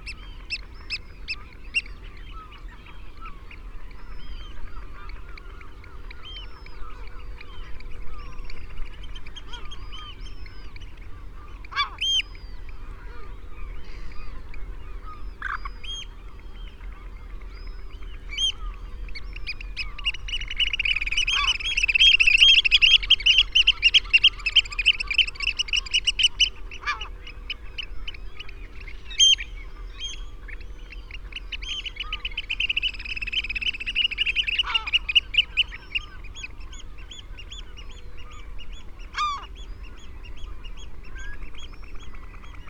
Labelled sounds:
Eurasian Oystercatcher (Haematopus ostralegus)